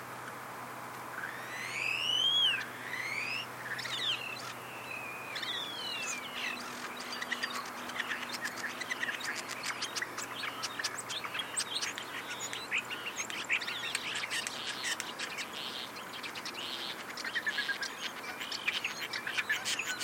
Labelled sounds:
Common Starling (Sturnus vulgaris)
- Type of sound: song
- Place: Collège John Abbott édifice Casgrain (near Sainte-Anne-de-Bellevue), Montreal, Quebec, Canada
- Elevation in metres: 30
- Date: 2014-03-07 17:28
- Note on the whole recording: Group of 12 Starlings in a small bare deciduous tree Modifications: HPF 1000x2